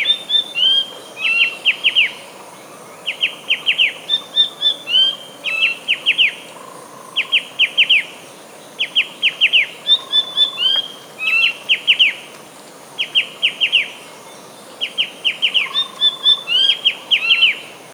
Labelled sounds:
Indochinese Cuckooshrike (Lalage polioptera)
- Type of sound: song